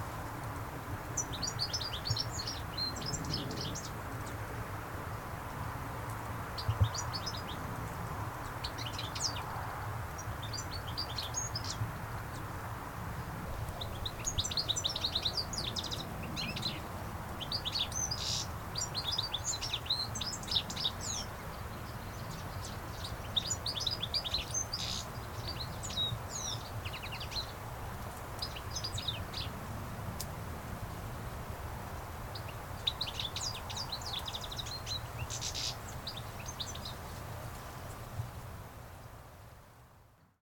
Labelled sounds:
European Goldfinch (Carduelis carduelis)
- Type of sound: song